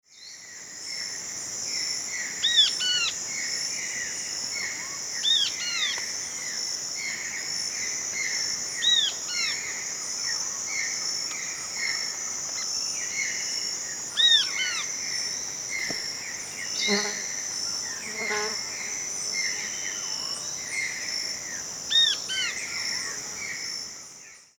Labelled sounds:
Guianan Streaked Antwren (Myrmotherula surinamensis)
- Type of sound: call
- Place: Papaïchton, Abattis Kottica, French Guiana
- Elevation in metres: 50
- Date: 2011-09-08